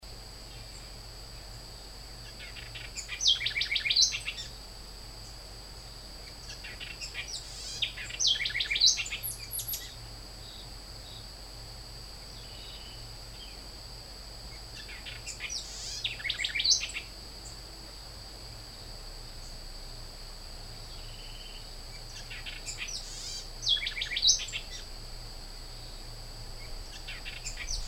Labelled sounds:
House Wren (Troglodytes aedon)
- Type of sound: song
- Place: Montaña de Isopo, Honduras
- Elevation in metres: 1400
- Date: 2013-09-20 07:00